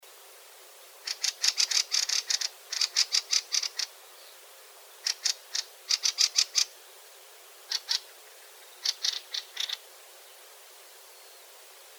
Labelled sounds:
Fieldfare (Turdus pilaris)
- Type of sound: call
- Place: Mammendorf, Oberbayern, Bayern, Germany
- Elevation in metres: 550
- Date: 2017-06-25 06:00
- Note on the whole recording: At least 2 Fieldfare interacting on top of a tree. Editing: High-pass filter, cutoff frequency .2kHz, some amplification. Equipment: Olympus WS-822 digital recorder with Audio-technica ATR 6550 shotgun